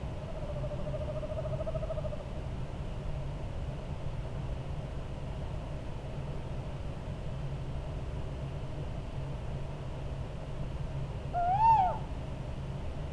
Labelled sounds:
Tawny Owl (Strix aluco)
- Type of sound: call